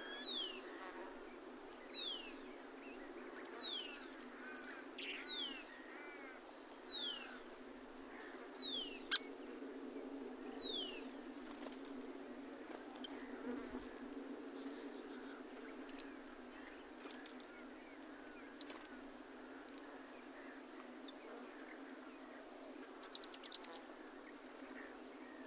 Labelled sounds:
Slender-billed Thornbill (Acanthiza iredalei)
- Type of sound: song